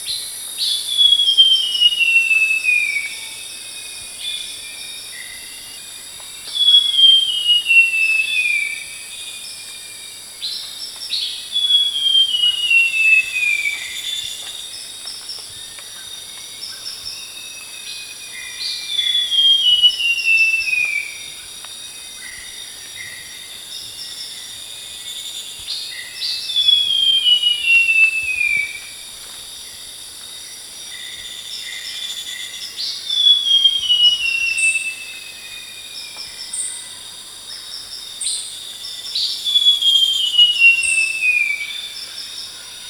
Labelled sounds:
Rufous-crowned Babbler (Malacopteron magnum)
- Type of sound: call, duet, song
- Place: Peninsular Malaysia (near Simpang Pertang), Negeri Sembilan, Malaysia
- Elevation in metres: 110
- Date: 1986-02-03 07:20